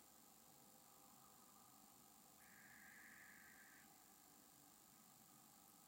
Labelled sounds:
Western Barn Owl (Tyto alba)
- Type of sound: flight call, nocturnal flight call
- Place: Lelystad, Flevoland, Netherlands
- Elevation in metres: 0
- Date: 2018-09-14 00:40